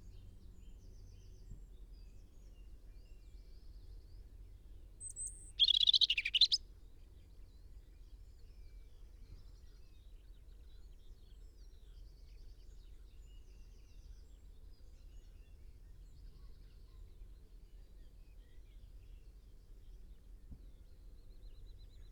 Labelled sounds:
European Robin (Erithacus rubecula)
- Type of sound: song